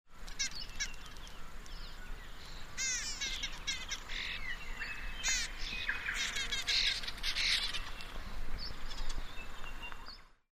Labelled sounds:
White-fronted Chat (Epthianura albifrons)
- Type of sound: call
- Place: Missionary Road, North Bruny, Tasmania, Australia
- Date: 2023-11-01 13:00